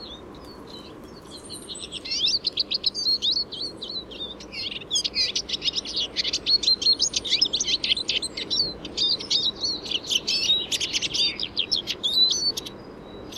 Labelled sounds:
Eurasian Siskin (Spinus spinus)
- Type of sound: song
- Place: Jönköping, Jönköpings län, Sweden
- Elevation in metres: 220
- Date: 2014-03-17 10:00